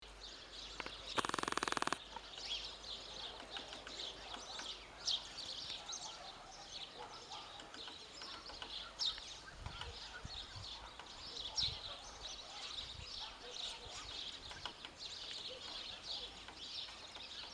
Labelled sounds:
Eurasian Tree Sparrow (Passer montanus)
- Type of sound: call, song, subsong
- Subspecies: montanus
- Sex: female, male
- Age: adult
- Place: Toky, Pidvolochys'kyi district, Ternopil's'ka oblast, Ukraine
- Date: 2021-01-19 12:31